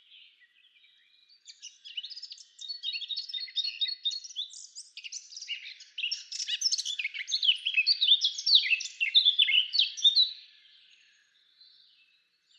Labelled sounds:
Eurasian Blackcap (Sylvia atricapilla)
- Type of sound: song